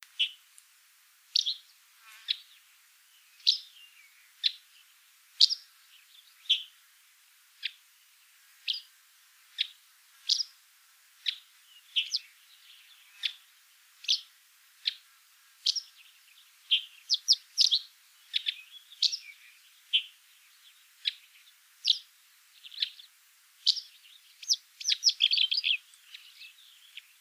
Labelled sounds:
Red-headed Bunting (Emberiza bruniceps)
- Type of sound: call, song
- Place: Kenshektau mountains, South Kazakhstan province, Kazakhstan
- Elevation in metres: 800
- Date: 2012-04-29 07:00
- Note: song phrase at end of recording